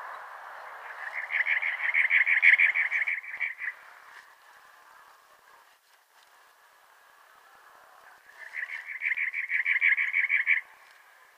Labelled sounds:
Cactus Wren (Campylorhynchus brunneicapillus)
- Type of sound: song